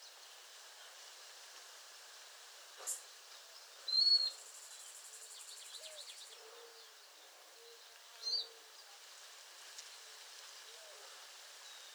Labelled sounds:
Northern Beardless Tyrannulet (Camptostoma imberbe)